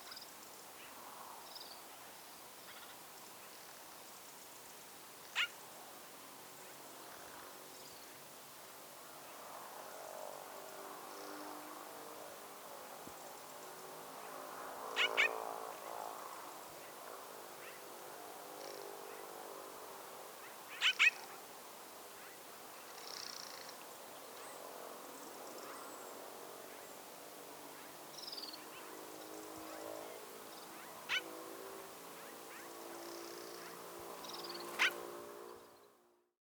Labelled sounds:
White-winged Grosbeak (Mycerobas carnipes)
- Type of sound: call